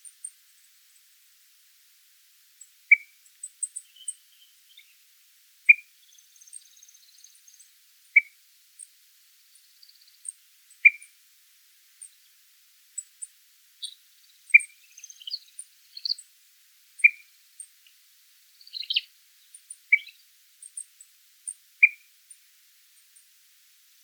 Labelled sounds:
Ash-throated Flycatcher (Myiarchus cinerascens)
- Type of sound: call